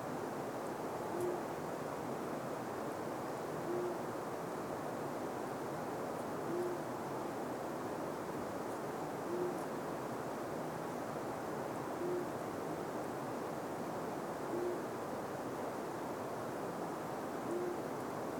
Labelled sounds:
Long-eared Owl (Asio otus)
- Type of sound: song